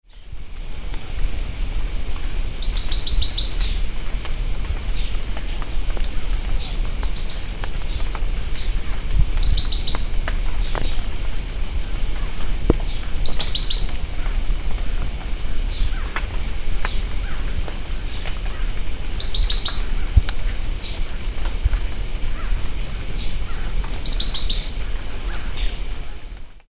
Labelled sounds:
Spot-backed Antbird (Hylophylax naevius)
- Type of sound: alarm call
- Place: Yanaorcco, near Quince Mil, Cusco, Peru
- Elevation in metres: 800
- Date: 2008-03-22 9:20